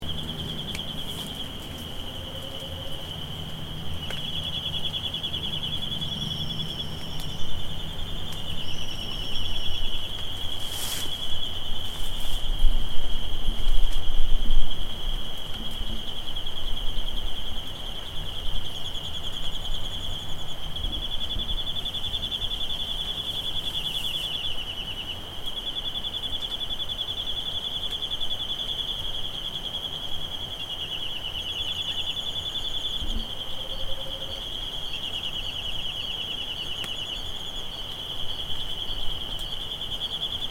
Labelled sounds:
Scaled Antpitta (Grallaria guatimalensis)
- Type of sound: song
- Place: Heliconia, Antioquia, Colombia
- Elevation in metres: 1900
- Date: 2017-06-28 08:30
- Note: Same male as XC437296, but two minutes later